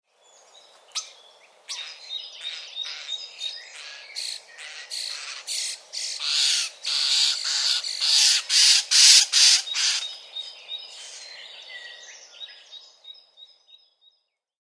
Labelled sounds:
Common Starling (Sturnus vulgaris)
- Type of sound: call
- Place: Grote Bos, Meijendel, Wassenaar, ZH, Netherlands
- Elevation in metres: 6
- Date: 2012-05-17 06:35